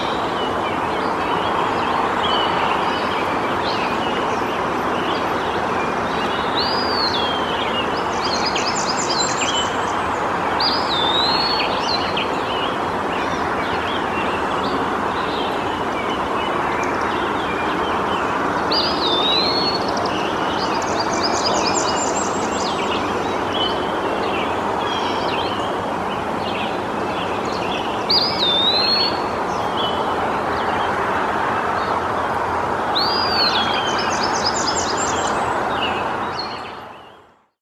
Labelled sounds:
Blackburnian Warbler (Setophaga fusca)
- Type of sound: song